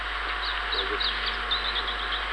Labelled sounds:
Iberian Chiffchaff (Phylloscopus ibericus)
- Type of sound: song
- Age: adult
- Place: West Oxfordshire District (near Great Tew), Oxfordshire, England, United Kingdom
- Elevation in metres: 180
- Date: 2000-04-29 11:30
- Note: Song phrase from vagrant in churchyard; poor quality recording made with tape recorder; this record was discussed in British Birds 101 • April 2008 • 174–188